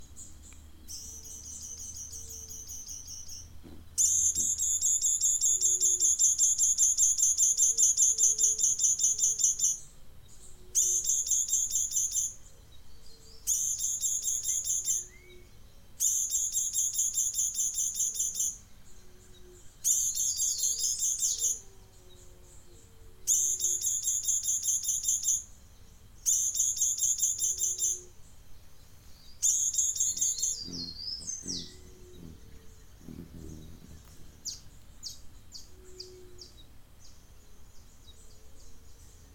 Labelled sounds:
White-throated Hummingbird (Leucochloris albicollis)
- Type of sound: song
- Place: Botucatu, São Paulo, Brazil
- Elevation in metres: 850
- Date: 2018-07-23 09:00